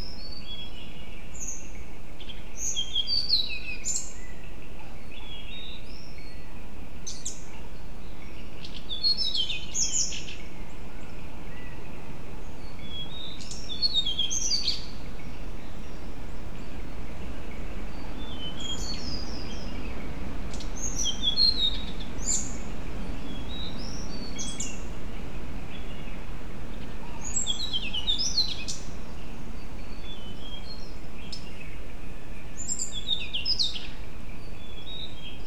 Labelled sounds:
White-bellied Blue Robin (Sholicola albiventris)
- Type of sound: song